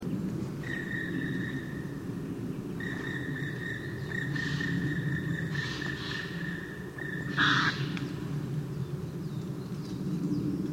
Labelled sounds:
Black Woodpecker (Dryocopus martius)
- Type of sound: song
- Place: Brénod, Ain, Auvergne-Rhône-Alpes, France
- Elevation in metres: 1000
- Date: 2018-10-13 09:30